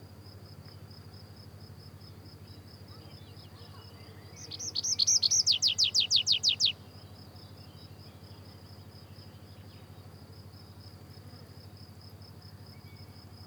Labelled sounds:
Tree Pipit (Anthus trivialis)
- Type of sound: song